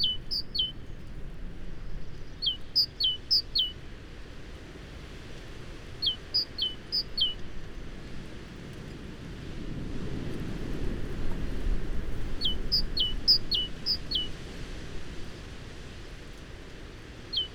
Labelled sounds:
Great Tit (Parus major)
- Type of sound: song